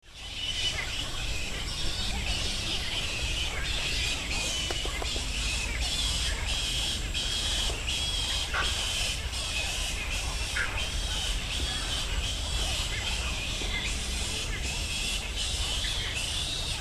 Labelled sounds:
Indian Flying Fox (Pteropus medius)
- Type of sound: social call
- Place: Kumarakom Bird Reserve, Kerala, India
- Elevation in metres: 10
- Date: 2006-02-10 10:00